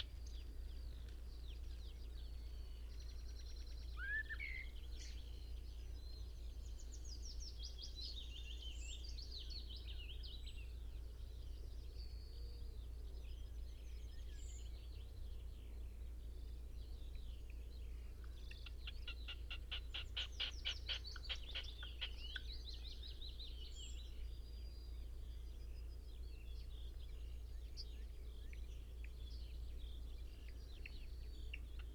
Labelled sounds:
Red-legged Partridge (Alectoris rufa)
- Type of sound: call